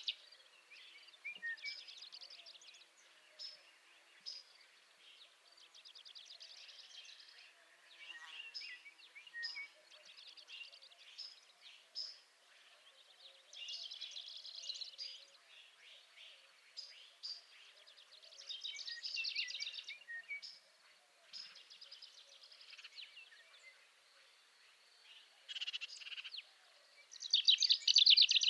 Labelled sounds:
Rufous-crowned Sparrow (Aimophila ruficeps)
- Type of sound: song